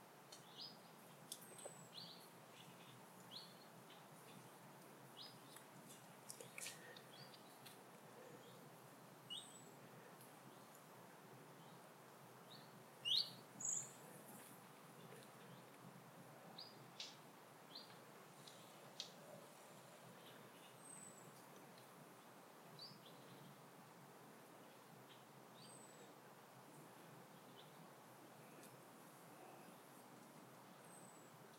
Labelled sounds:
Eurasian Blackcap (Sylvia atricapilla)
- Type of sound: call